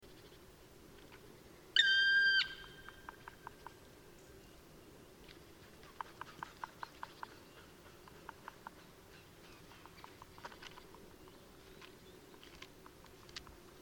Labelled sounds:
Black Woodpecker (Dryocopus martius)
- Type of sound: Call, feeding and wingsound
- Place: Tivedens National Park, Västergötland, Sweden
- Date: 2010-08-07